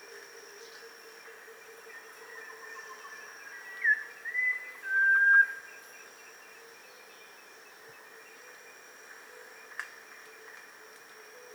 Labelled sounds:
Brown Illadopsis (Illadopsis fulvescens)
- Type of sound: song